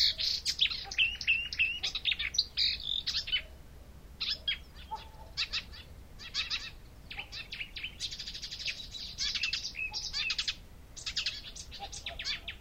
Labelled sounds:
Marsh Warbler (Acrocephalus palustris)
- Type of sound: song